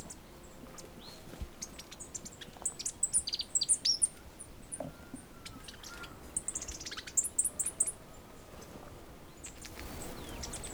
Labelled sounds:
Black-capped Hemispingus (Kleinothraupis atropileus)
- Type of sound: call, song
- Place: Cresta San Lorenzo, Amazonas, Peru
- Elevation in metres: 3100
- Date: 2022-11-17 07:30